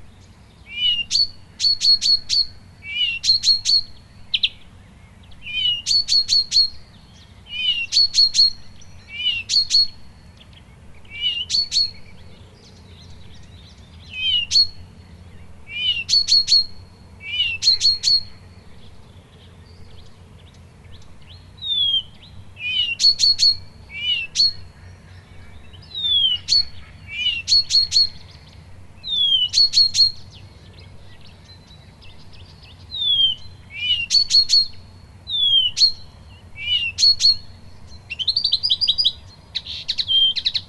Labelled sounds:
Blyth's Reed Warbler (Acrocephalus dumetorum)
- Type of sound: song